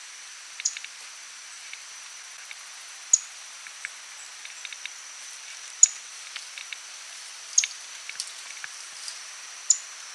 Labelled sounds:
Tropical Parula (Setophaga pitiayumi)
- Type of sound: call